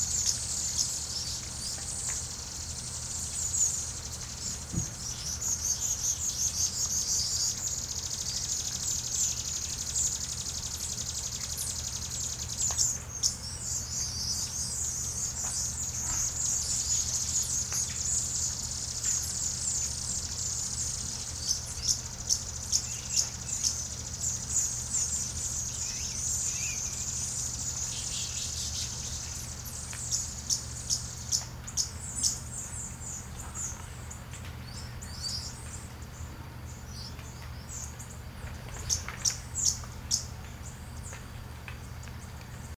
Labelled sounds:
Black-capped Tanager (Stilpnia heinei)